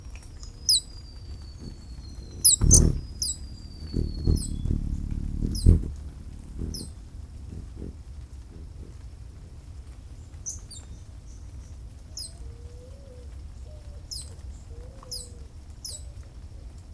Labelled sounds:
Scale-throated Hermit (Phaethornis eurynome)
- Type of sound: call, flight call
- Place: Jundiaí, São Paulo, Brazil
- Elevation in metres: 1000
- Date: 2019-05-21 09:30